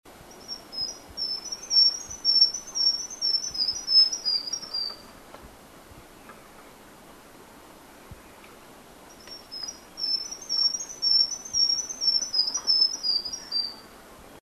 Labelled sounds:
Garnet Robin (Eugerygone rubra)
- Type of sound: song
- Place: Kumul Lodge, Enga province, Papua New Guinea
- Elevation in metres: 2800